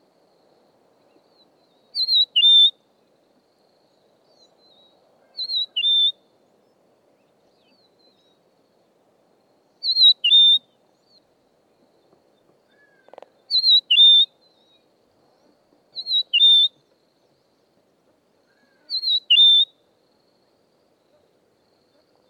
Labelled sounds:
Rufous-naped Lark (Mirafra africana)
- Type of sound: song